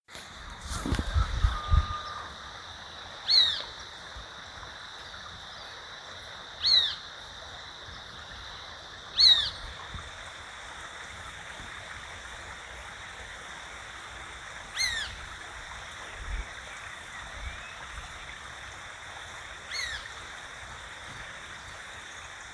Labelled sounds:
Roadside Hawk (Rupornis magnirostris)
- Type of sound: call
- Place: Palmera curve below Valladolid, Palanda Canton, Zamora Chinchipe, Ecuador
- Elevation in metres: 1500
- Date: 2021-11-09 15:00